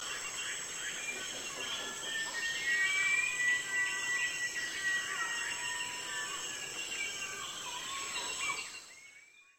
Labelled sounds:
Chocolate-backed Kingfisher (Halcyon badia)
- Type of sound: song
- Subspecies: obscuridorsalis
- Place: Parc National de la Forêt de Taï, Ivory Coast
- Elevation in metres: 130
- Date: 2018-04-17 09:00